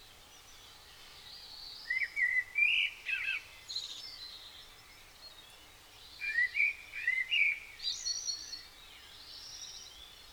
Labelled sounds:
Common Blackbird (Turdus merula)